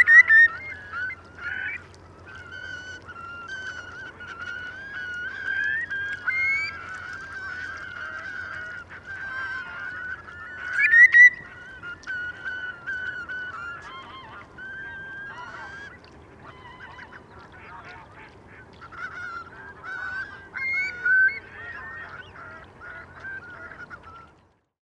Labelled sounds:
Eurasian Curlew (Numenius arquata)
- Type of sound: call